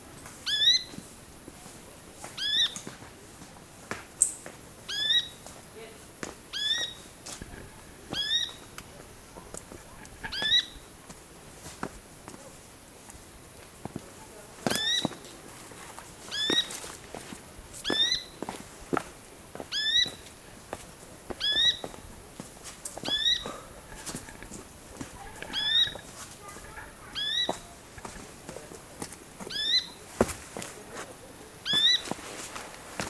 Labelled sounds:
Rufous Spinetail (Synallaxis unirufa)
- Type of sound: song